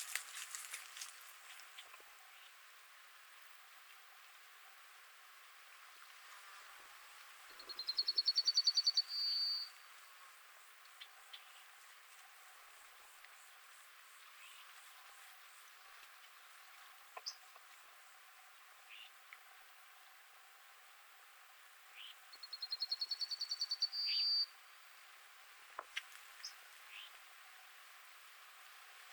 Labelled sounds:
Yellowhammer (Emberiza citrinella)
- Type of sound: song